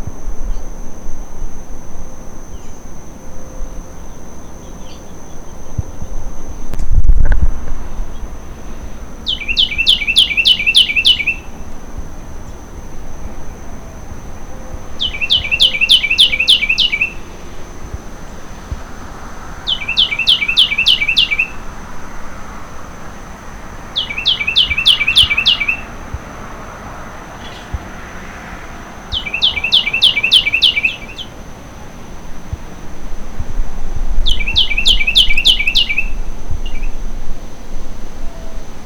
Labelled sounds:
Carolina Wren (Thryothorus ludovicianus)
- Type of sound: song